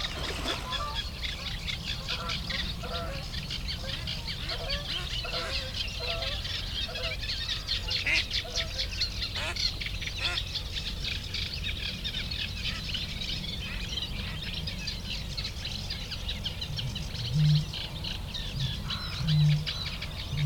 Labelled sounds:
Eurasian Reed Warbler (Acrocephalus scirpaceus)
- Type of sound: song